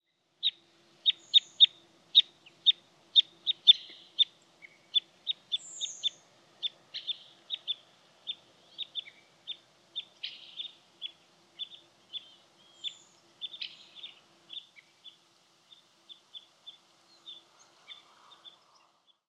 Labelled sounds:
Parrot Crossbill (Loxia pytyopsittacus)
- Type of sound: flight call
- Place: Kåddis, Umeå, Västerbottens län, Sweden
- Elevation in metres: 60
- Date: 2023-09-24 08:00
- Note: SNR 52dB (ISO/ITU). Call type N21